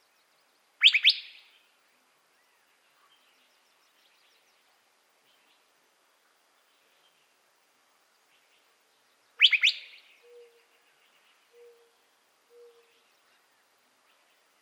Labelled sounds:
Curve-billed Thrasher (Toxostoma curvirostre)
- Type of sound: call